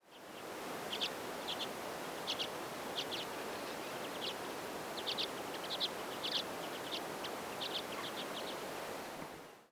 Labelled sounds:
Common Redpoll (Acanthis flammea)
- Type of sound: flight call
- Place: Sääre, Torgu vald, Saaremaa, Estonia
- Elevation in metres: 10
- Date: 2023-10-24 09:30